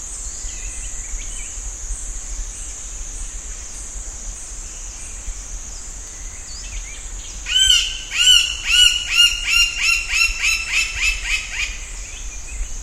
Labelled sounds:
Bay Woodpecker (Blythipicus pyrrhotis)
- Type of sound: call